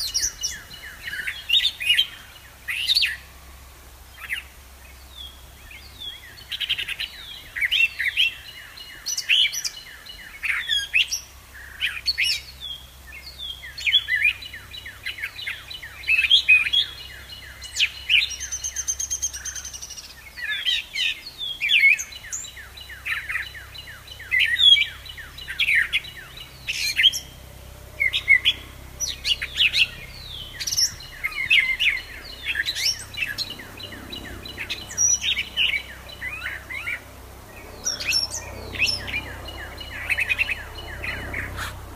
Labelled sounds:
Brown Thrasher (Toxostoma rufum)
- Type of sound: song